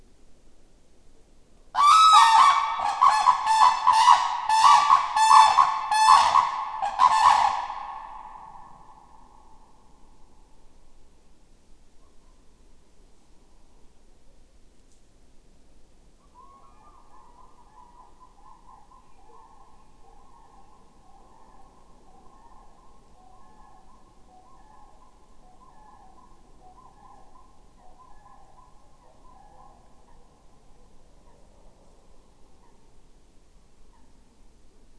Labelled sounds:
Common Crane (Grus grus)
- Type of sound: song
- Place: SPA Puszcza nad Gwdą, Gmina Jastrowie (near Nadarzyce), Złotów County, Greater Poland Voivodeship, Poland
- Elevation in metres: 120
- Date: 2022-04-21 21:19